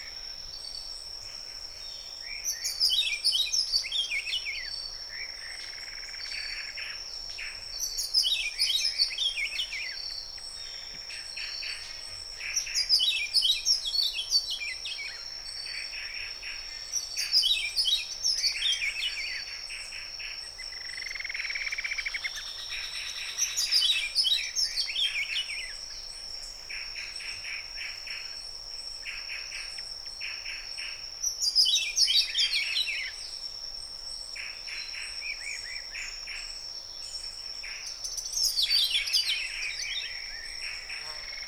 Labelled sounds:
Buff-throated Saltator (Saltator maximus)
- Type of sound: song